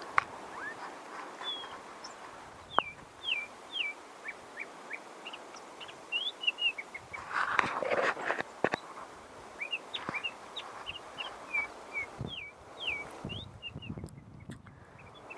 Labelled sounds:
Chestnut-vented Warbler (Curruca subcoerulea)
- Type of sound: song